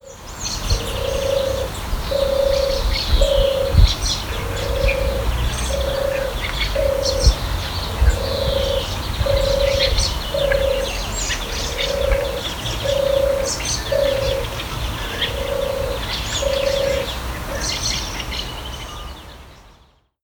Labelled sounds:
European Turtle Dove (Streptopelia turtur)
- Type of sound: song
- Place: Kumla, Kumla, Örebro län, Sweden
- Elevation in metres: 60
- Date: 2018-05-27 15:40